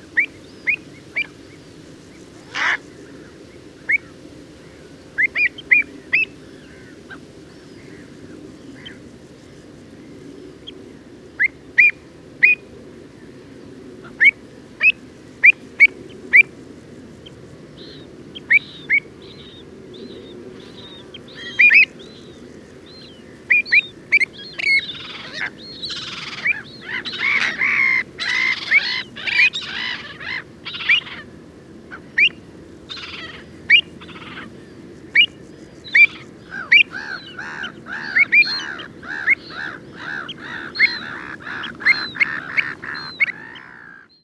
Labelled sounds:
Pied Avocet (Recurvirostra avosetta)
- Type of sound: alarm call